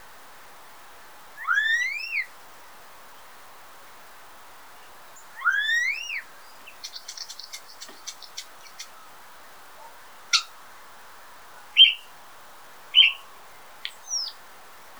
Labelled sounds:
Common Starling (Sturnus vulgaris)